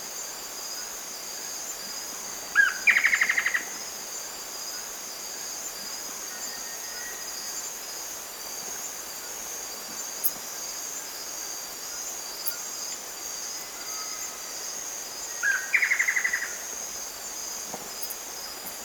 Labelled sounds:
Blackish Antbird (Cercomacroides nigrescens)
- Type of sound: song
- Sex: male
- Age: adult
- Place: San Joaquin (near Puerto Ustarez), Mamore, Departamento del Beni, Bolivia
- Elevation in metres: 140
- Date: 2022-04-22 18:23